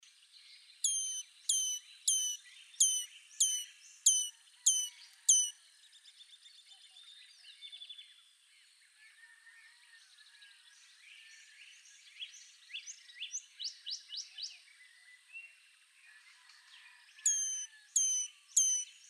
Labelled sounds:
Violet-crowned Hummingbird (Leucolia violiceps)
- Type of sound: song
- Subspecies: ellioti
- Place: Las Cabras, Álamos, Sonora, Mexico
- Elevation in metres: 300
- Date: 2018-07-21 06:15
- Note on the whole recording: singing from the top of a leafless 4m tree, possibly the same bird as recorded a few minutes ago; extra heavy filtering of dogs, roosters, vehicles etc